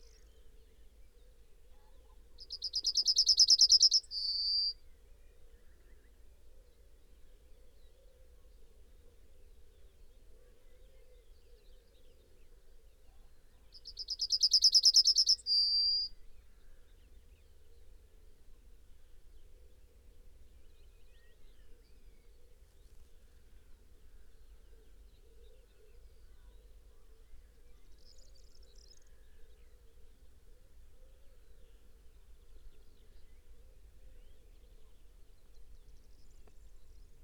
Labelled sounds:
Yellowhammer (Emberiza citrinella)
- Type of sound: song
- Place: Ryedale District (near Helperthorpe), North Yorkshire, England, United Kingdom
- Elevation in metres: 90
- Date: 2015-05-24 05:33